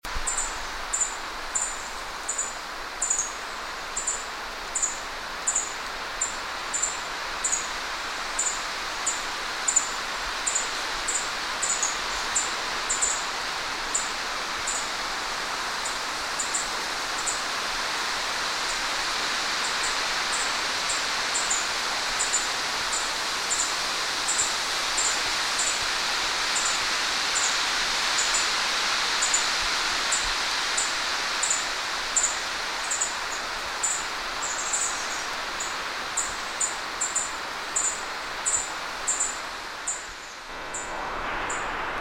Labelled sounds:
Orange-crowned Warbler (Leiothlypis celata)